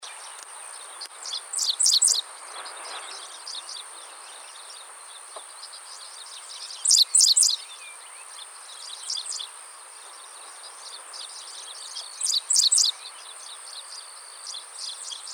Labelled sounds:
Dickcissel (Spiza americana)
- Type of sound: song
- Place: ESE Anderson, TX, United States
- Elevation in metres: 130
- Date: 2009-04-29 11:00
- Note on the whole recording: Natural song from one of several birds sitting 4-5m up on a telephone wire over grassy field in ranchland